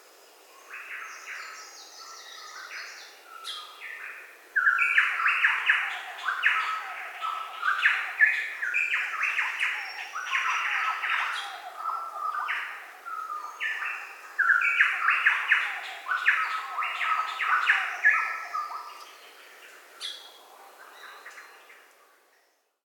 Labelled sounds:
Chowchilla (Orthonyx spaldingii)
- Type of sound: song